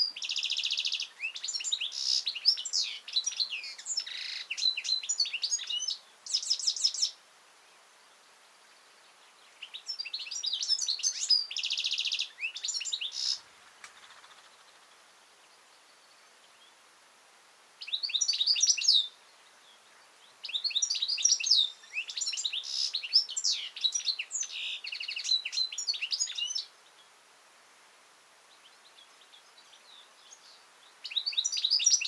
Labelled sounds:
European Goldfinch (Carduelis carduelis)